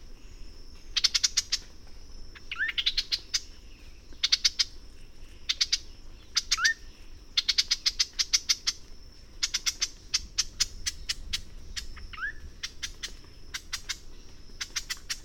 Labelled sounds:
Long-billed Wren (Cantorchilus longirostris)